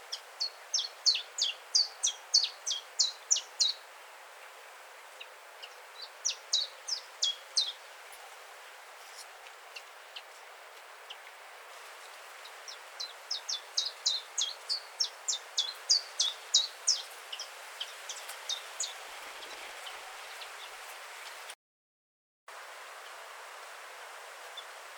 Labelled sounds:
Common Chiffchaff (Phylloscopus collybita)
- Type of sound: subsong